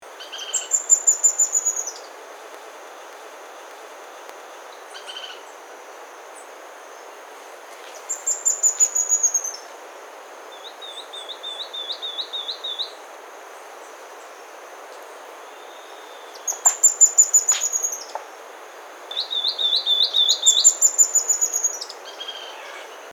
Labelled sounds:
Ash-browed Spinetail (Cranioleuca curtata)
- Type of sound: song
- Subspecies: cisandina
- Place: Ecuador Old Loja-Zamora road, Zamora-Chinchipe, Ecuador
- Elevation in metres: 1400
- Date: 2007-12-23 11:25